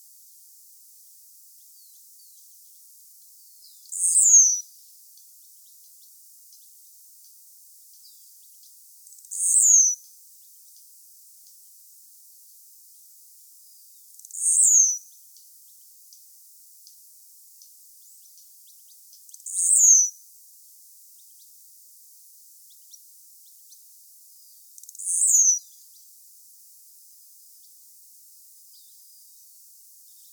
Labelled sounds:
Blue-black Grassquit (Volatinia jacarina)
- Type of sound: song
- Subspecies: splendens
- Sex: male
- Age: adult
- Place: Tres de Mayo, Emiliano Zapata, Morelos, Mexico
- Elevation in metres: 1500
- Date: 2020-09-20 07:30